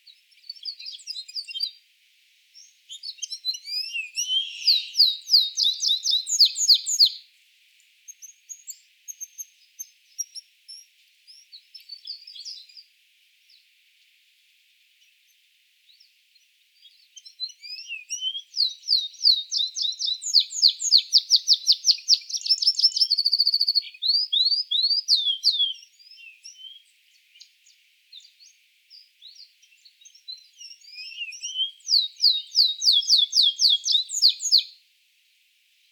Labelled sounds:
Atlantic Canary (Serinus canaria)
- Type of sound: song